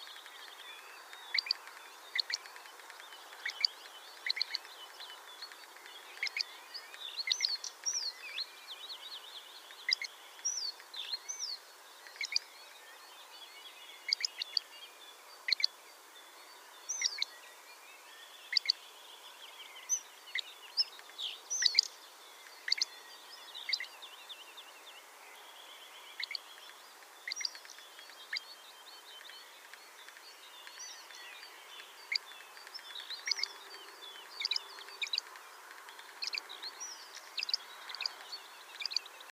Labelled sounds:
Great Grey Shrike (Lanius excubitor)
- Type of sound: song